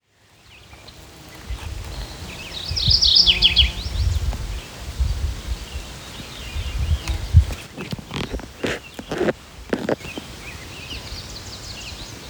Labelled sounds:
Mourning Warbler (Geothlypis philadelphia)
- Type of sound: song
- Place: George W Mead SWA - west, Marathon County, Wisconsin, United States
- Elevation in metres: 340
- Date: 2023-06-22 10:42